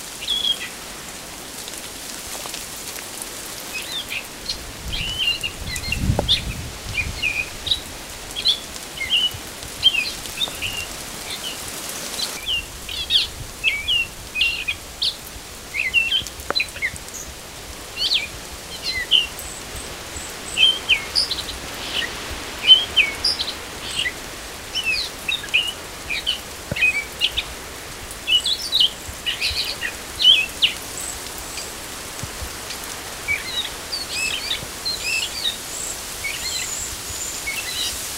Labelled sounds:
Grey Catbird (Dumetella carolinensis)
- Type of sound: song